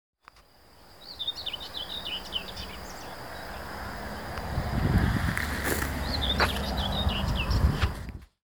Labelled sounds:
Common Whitethroat (Curruca communis)
- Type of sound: song
- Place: Lanuéjols, Gard, Occitanie, France
- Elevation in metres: 1000
- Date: 2017-05-28 12:00